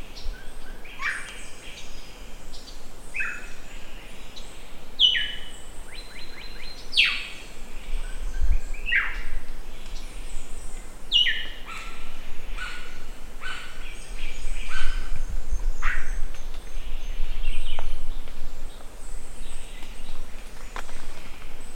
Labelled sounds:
Pearly-eyed Thrasher (Margarops fuscatus)
- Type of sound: song